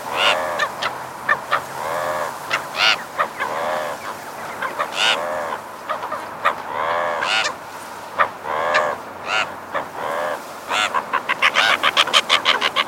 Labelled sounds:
Slender-billed Gull (Chroicocephalus genei)
- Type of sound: call